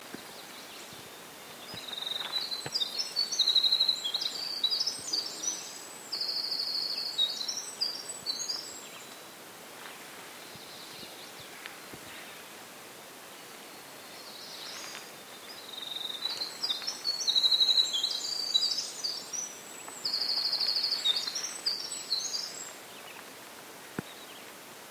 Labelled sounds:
Winter Wren (Troglodytes hiemalis)
- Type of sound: song
- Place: Algonquin Highlands, Haliburton County, Ontario, Canada
- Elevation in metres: 380
- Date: 2015-06-27 06:00
- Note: Singing from along roadside. Also think there is Chestnut-sided and Magnolia Warbler both singing in background